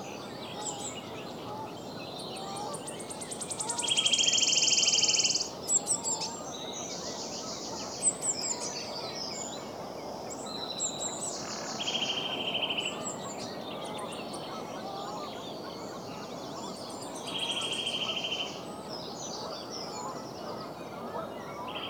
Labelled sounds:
Wood Warbler (Phylloscopus sibilatrix)
- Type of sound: song